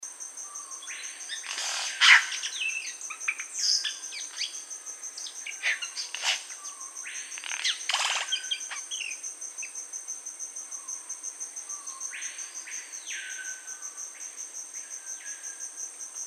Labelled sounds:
Yellow-rumped Cacique (Cacicus cela)
- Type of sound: song, whisper song
- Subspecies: cela
- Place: Allpahuayo-Mishana Reserve, Loreto, Peru
- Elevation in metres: 150
- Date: 2009-12-29 11:20